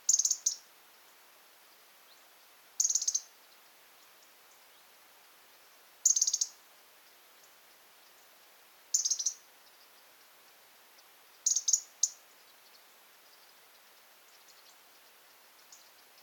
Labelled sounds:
European Robin (Erithacus rubecula)
- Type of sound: call